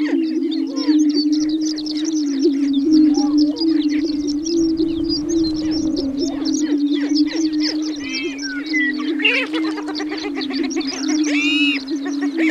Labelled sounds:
Greater Prairie Chicken (Tympanuchus cupido)